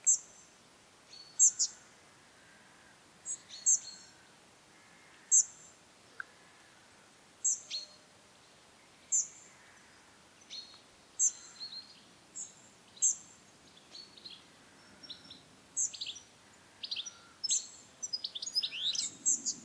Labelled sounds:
Spotted Flycatcher (Muscicapa striata)
- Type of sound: call
- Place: De Zoom - Kalmthoutse Heide (near Kalmthout), Antwerpen, Vlaanderen, Belgium
- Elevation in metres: 20
- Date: 2019-07-21 00:00